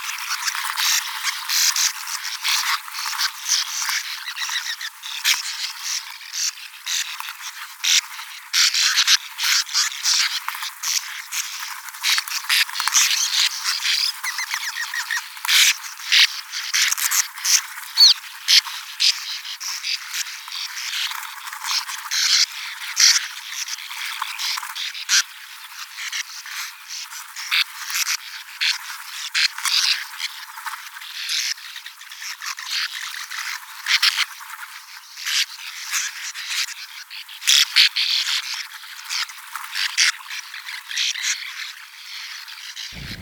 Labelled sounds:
Pale Martin (Riparia diluta)